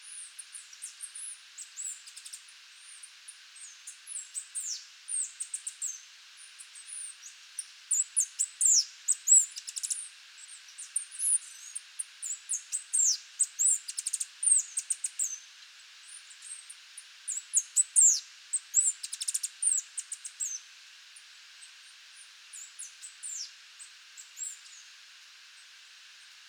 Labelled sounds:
Green-striped Brushfinch (Arremon virenticeps)
- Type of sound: song
- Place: Magdalena Contreras (near Ciudad de México), Ciudad de México, Mexico
- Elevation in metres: 2600
- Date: 2023-02-09 08:34